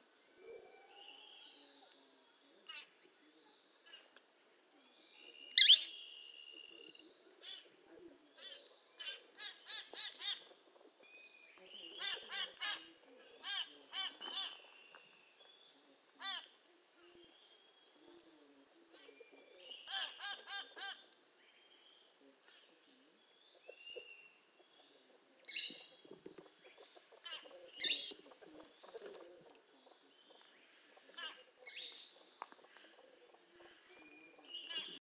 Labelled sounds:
Black-vented Oriole (Icterus wagleri)